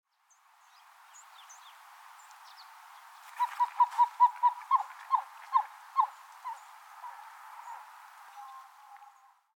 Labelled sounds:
Pied-billed Grebe (Podilymbus podiceps)
- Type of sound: call
- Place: Laguna de Aljojuca, Mexico
- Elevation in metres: 2400
- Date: 2016-02-29 11:15